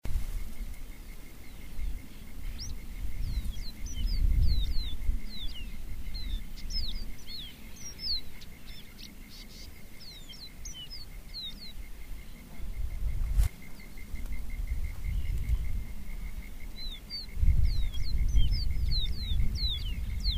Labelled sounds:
Pearly-bellied Seedeater (Sporophila pileata)
- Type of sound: song
- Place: Estancia Virocay, Virasoro, Corrientes, Argentina
- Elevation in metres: 200
- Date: 2010-12-15 13:00